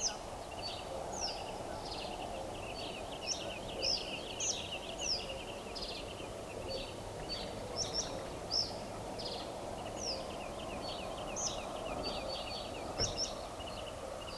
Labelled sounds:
Common Reed Bunting (Emberiza schoeniclus)
- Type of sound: song